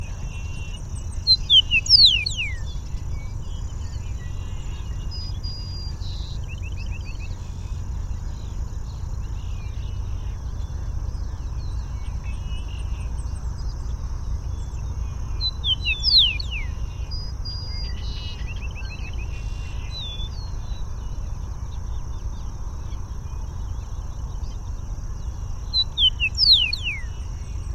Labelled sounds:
Eastern Meadowlark (Sturnella magna)
- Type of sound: song
- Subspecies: auropectoralis
- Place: Lerma, Estado de México, Mexico
- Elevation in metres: 2600
- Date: 2017-07-12 08:30
- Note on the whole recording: wildtronics mono amplified DR05 audacity Normalized -3db